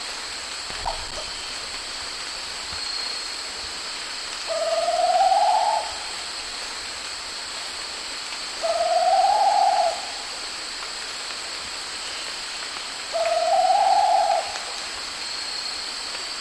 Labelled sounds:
Large Frogmouth (Batrachostomus auritus)
- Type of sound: call, song
- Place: Taman Negara, Sungai Relau, Merapoh, Pahang, Malaysia
- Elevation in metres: 180
- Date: 2013-09-08 05:00